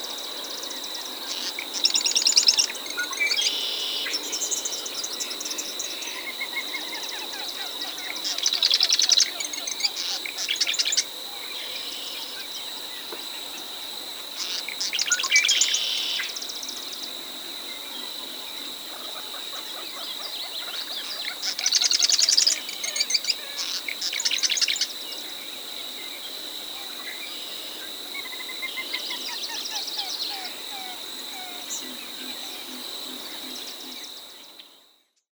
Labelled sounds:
Marsh Wren (Cistothorus palustris)
- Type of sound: song